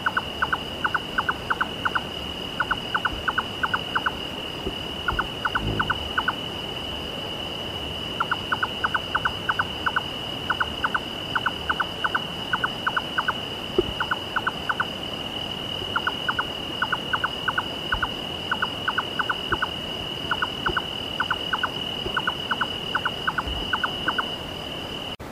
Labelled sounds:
Red-necked Nightjar (Caprimulgus ruficollis)
- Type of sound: song